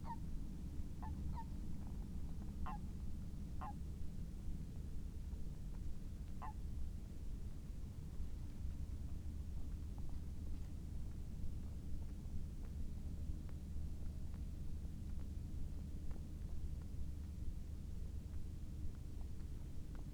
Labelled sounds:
Common Toad (Bufo bufo)
- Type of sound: advertisement call